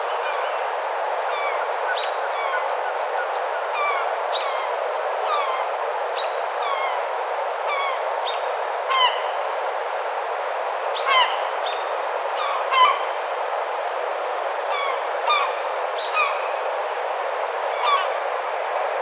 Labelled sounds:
American Herring Gull (Larus smithsonianus)
- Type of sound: call
- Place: Hawk Rise Sanctuary (near Linden), Union County, New Jersey, United States
- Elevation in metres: 0
- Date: 2020-03-02 07:00